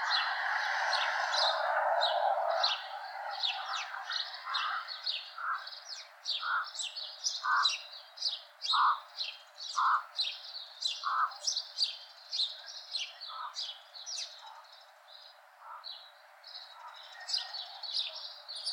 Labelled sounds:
Eurasian Tree Sparrow (Passer montanus)
- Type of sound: song